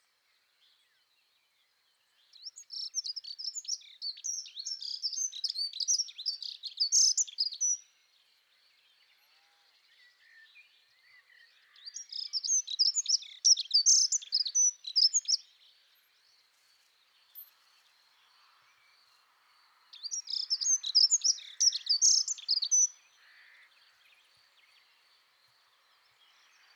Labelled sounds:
Dunnock (Prunella modularis)
- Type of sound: song
- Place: Arrondissement de Montbard (near Mussy-la-Fosse), Côte-d'Or, Bourgogne-Franche-Comté, France
- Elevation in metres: 260
- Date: 2023-06-18 06:30